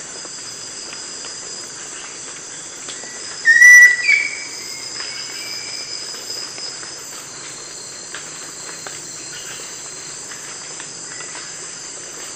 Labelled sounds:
Hook-billed Kingfisher (Melidora macrorrhina)
- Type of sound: song